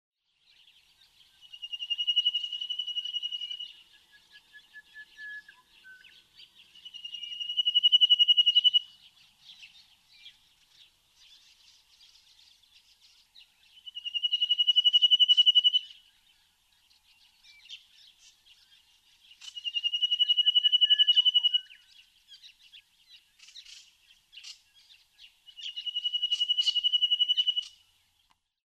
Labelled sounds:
Chestnut Quail-thrush (Cinclosoma castanotum)
- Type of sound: song
- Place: Old Calder Highway, Hattah, Victoria, Australia
- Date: 2023-10-19 07:00